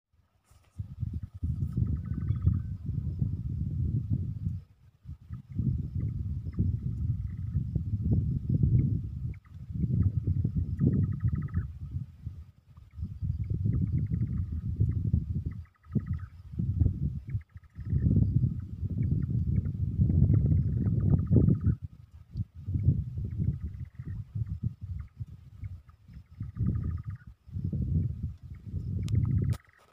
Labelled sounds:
Indian Nightjar (Caprimulgus asiaticus)
- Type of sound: call
- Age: adult
- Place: Jodhpur, Jodhpur, Rajasthan, India
- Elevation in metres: 240